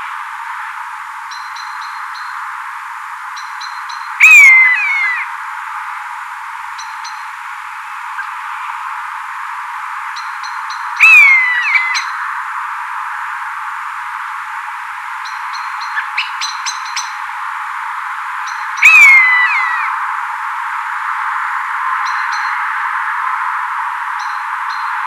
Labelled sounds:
Common Buzzard (Buteo buteo)
- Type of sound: call